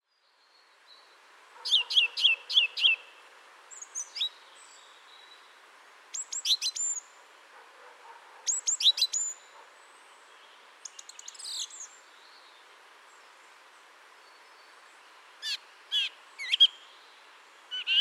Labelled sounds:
Song Thrush (Turdus philomelos)
- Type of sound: song
- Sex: male
- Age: adult
- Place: Sisalde, Ames, A Coruña, Galicia, Spain
- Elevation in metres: 30
- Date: 2024-02-12 19:00
- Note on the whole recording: SNR 49 dB (ISO/ITU)